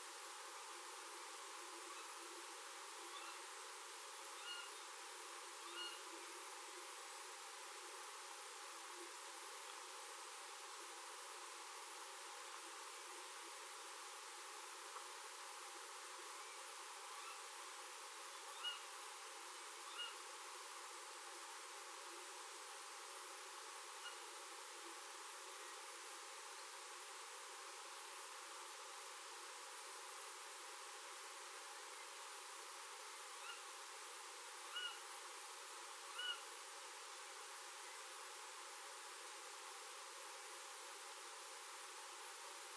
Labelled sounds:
Eurasian Golden Oriole (Oriolus oriolus)
- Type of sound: call
- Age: juvenile, uncertain
- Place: Bobingen / Schwettinger -in Bayern, Germany
- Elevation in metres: 516
- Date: 2018-07-11